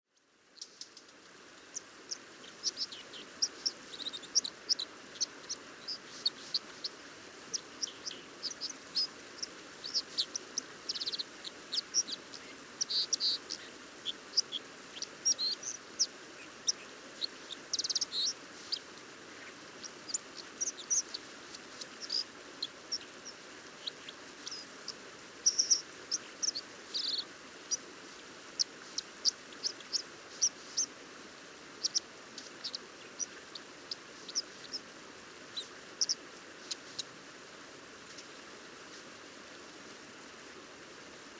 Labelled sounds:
White-throated Dipper (Cinclus cinclus)
- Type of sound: song
- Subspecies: cinclus
- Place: Munka Ljungby, Sweden
- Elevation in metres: 50
- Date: 2020-03-30 09:00
- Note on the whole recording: Running water